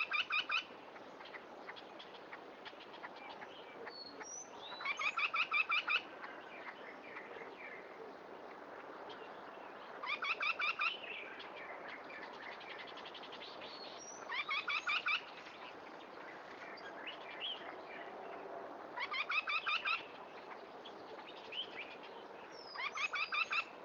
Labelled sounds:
Red-throated Wryneck (Jynx ruficollis)
- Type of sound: call